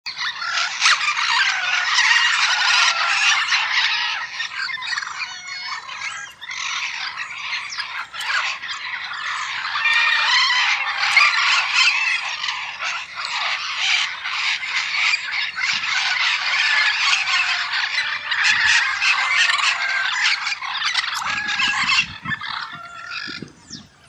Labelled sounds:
Orange-winged Amazon (Amazona amazonica)
- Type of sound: song
- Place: Reserva do Setor Sítio de Recreio Caraíbas-Goiânia, Goiás, Brazil
- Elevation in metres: 750
- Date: 2017-01-12 17:20